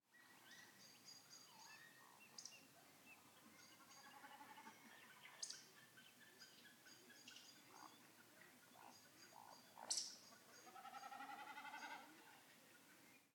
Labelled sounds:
Eurasian Woodcock (Scolopax rusticola)
- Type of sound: flight call, song
- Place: Gmina Urszulin (near Wólka Wytycka), Włodawa County, Lublin Voivodeship, Poland
- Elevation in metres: 170
- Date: 2024-03-20 18:30